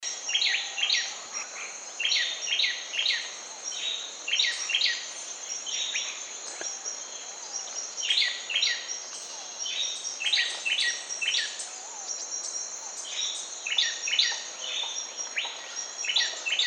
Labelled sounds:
Ashy Tailorbird (Orthotomus ruficeps)
- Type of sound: song
- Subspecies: concinnus
- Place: North Siberut, Kepulauan Mentawai, West Sumatra, Indonesia
- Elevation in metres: 50
- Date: 2019-08-24 06:19